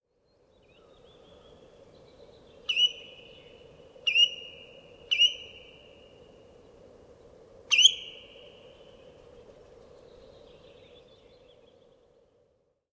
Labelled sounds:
Spotted Redshank (Tringa erythropus)
- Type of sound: flight call
- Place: Malå Municipality, Västerbottens län, Sweden
- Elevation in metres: 380
- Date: 2020-05-27 07:00